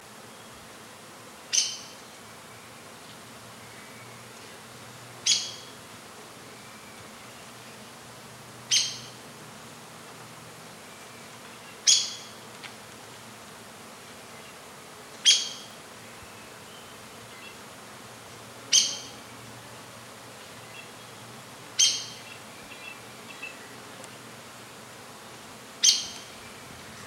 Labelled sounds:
Arizona Woodpecker (Leuconotopicus arizonae)
- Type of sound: call
- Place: Cerro de San Juan, Nayarit, Mexico
- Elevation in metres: 1000
- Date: 2002-03-30 11:00
- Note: ID certainty 100%. (Archiv. tape 144 side A track 45 seq. A)